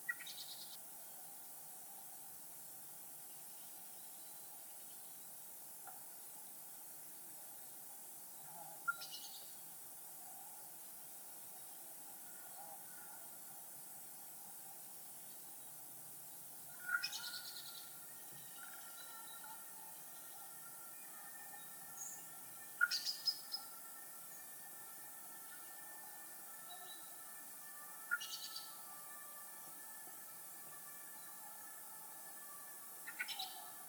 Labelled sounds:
Common Blackbird (Turdus merula)
- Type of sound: call